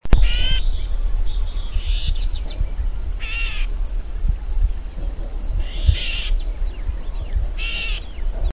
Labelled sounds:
Indian Grassbird (Graminicola bengalensis)
- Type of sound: alarm call
- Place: Manas National Park, Assam, India
- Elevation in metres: 60
- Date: 2017-03-15 17:20